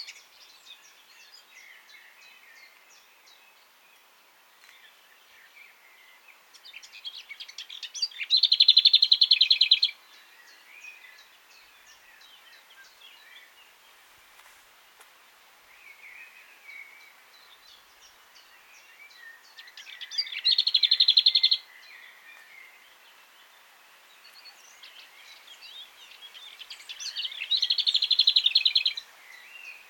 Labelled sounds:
Lesser Whitethroat (Curruca curruca)
- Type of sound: song